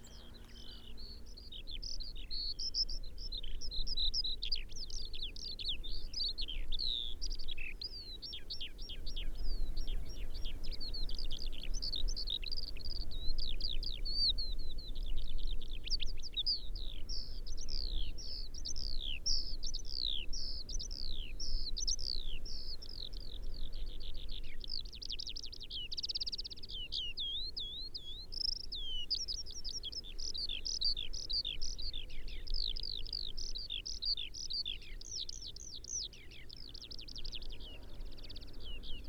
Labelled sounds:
Eurasian Skylark (Alauda arvensis)
- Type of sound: song
- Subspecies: arvensis
- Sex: male
- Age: adult
- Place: Ryedale District (near Helperthorpe), North Yorkshire, England, United Kingdom
- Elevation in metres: 90
- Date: 2022-05-21 09:21